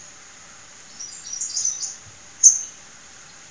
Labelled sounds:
Island Leaf Warbler (Phylloscopus poliocephalus)
- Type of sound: call, song
- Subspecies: bougainvillei
- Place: Mt. Balbi, Autonomous Region of Bougainville, Papua New Guinea
- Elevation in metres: 2433
- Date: 2022-11-06 06:33